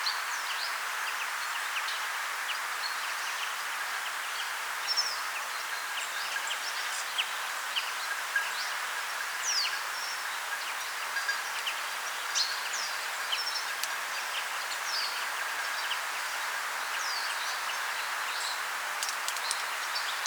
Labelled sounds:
Common Reed Bunting (Emberiza schoeniclus)
- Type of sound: flight call
- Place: Lège-Cap-Ferret, Gironde, Nouvelle-Aquitaine, France
- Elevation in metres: 10
- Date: 2018-10-17 08:30